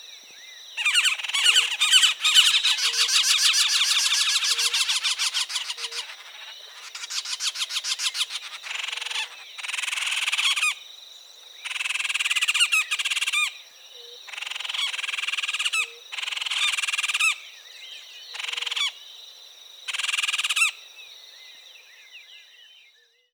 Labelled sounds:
Yellow-tufted Woodpecker (Melanerpes cruentatus)
- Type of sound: call
- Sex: female, male
- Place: San Ignacio (near Los Llanos), San Ignacio, Cajamarca, Peru
- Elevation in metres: 1200
- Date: 2023-12-18 07:30